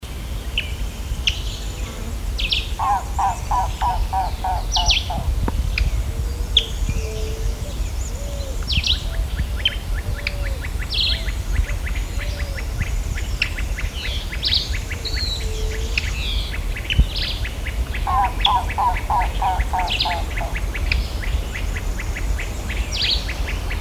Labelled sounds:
Dark-billed Cuckoo (Coccyzus melacoryphus)
- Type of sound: song
- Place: Santiago del Estero: Destacamento El Guayacán, PN Copo, Argentina
- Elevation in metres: 180
- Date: 2021-11-14 10:44